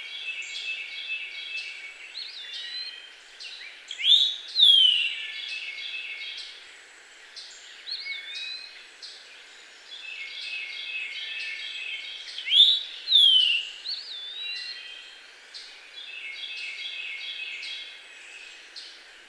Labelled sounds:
Eastern Towhee (Pipilo erythrophthalmus)
- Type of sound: song